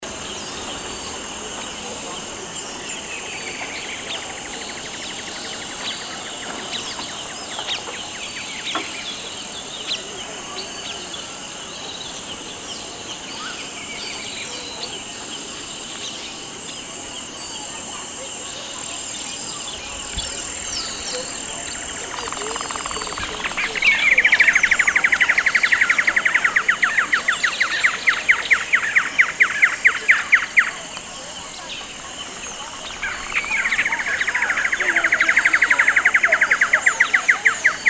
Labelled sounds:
Brown-crowned Tchagra (Tchagra australis)
- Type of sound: call, song
- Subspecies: emini
- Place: Mankon Sacred Forest, Mankon, Cameroon
- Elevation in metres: 1300
- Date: 2012-04-04